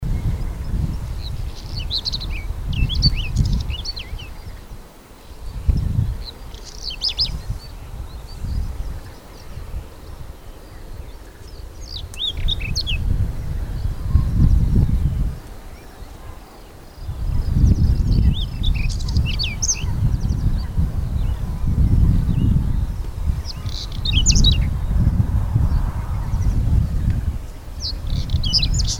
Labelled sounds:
Whinchat (Saxicola rubetra)
- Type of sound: song
- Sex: male
- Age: adult
- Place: Mansfeld-Südharz (near Seegebiet Mansfelder Land), Sachsen-Anhalt, Germany
- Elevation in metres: 80
- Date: 2020-05-02 07:30